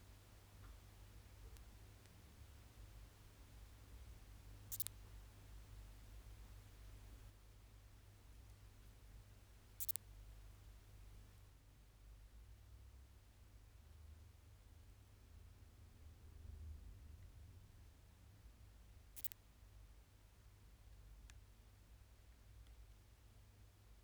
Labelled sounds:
Calabrian Speckled Bush-cricket (Leptophyes calabra)
- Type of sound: calling song